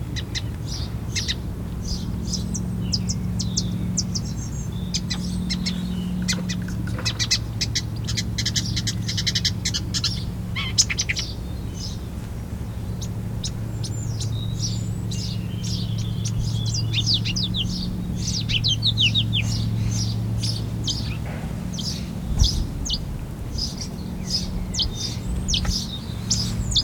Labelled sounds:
Marsh Warbler (Acrocephalus palustris)
- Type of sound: song